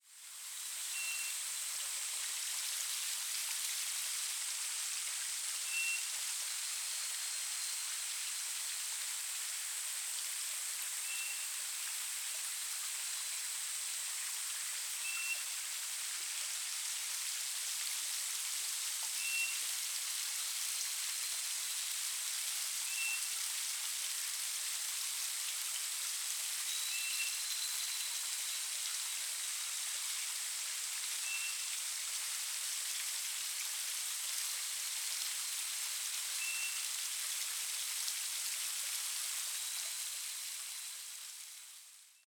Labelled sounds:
Short-tailed Scimitar Babbler (Napothera danjoui)
- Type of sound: song
- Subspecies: parvirostris
- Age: adult
- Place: Bach Ma National Park, Vietnam
- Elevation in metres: 1000
- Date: 2022-06-03 13:00